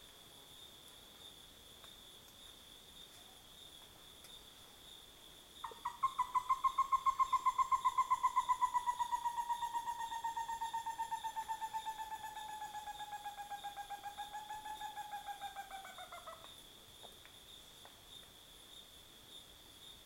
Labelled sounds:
Stresemann's Bristlefront (Merulaxis stresemanni)
- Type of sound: song
- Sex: male
- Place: Mata do Passarinho, nr. Macarani, Bahia/Minas Gerais border, Brazil
- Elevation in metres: 750
- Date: 2012-07-06 08:39
- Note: Distance to mic. 12m. One song phrase. Same bird as XC114457 (obviously, as its the only known male)